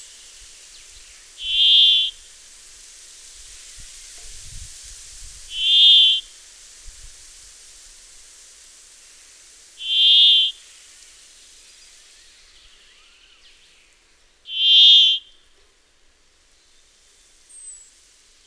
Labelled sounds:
Brambling (Fringilla montifringilla)